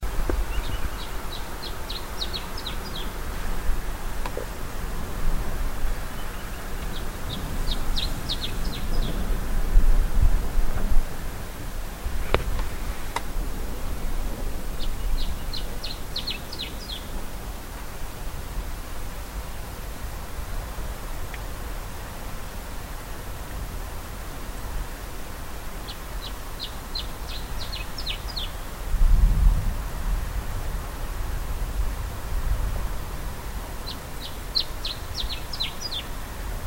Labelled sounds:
Cape Bunting (Emberiza capensis)
- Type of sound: song
- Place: Graaff-Reinet, Western District, Eastern Cape, South Africa
- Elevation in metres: 1000
- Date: 2017-02-24 18:00